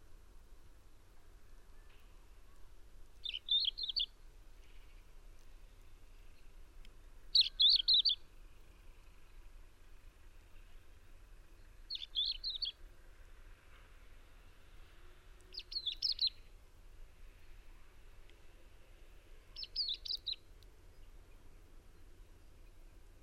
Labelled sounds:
Crested Lark (Galerida cristata)
- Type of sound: song